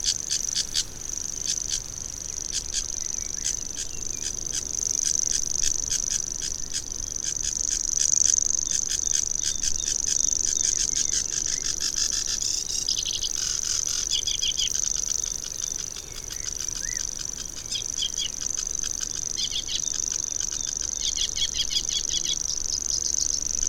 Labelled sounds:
Sedge Warbler (Acrocephalus schoenobaenus)
- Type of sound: song